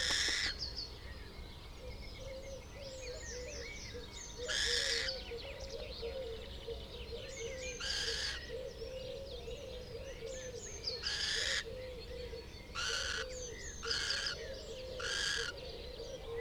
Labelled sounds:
Little Owl (Athene noctua)
- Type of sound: call